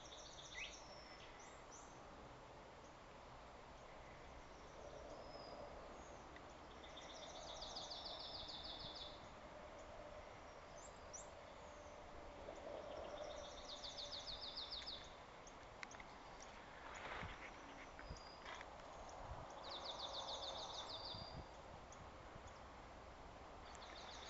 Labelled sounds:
Marsh Tit (Poecile palustris)
- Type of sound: song